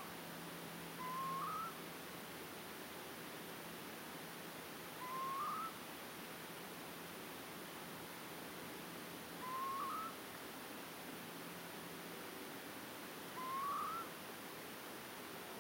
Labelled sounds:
Little Owl (Athene noctua)
- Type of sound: call